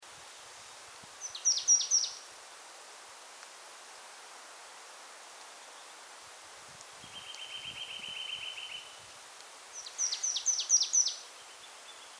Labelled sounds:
Marsh Tit (Poecile palustris)
- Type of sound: song
- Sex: male
- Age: adult
- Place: Poznań, Poznań, Wielkopolskie, Poland
- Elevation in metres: 80
- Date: 2022-04-02 13:00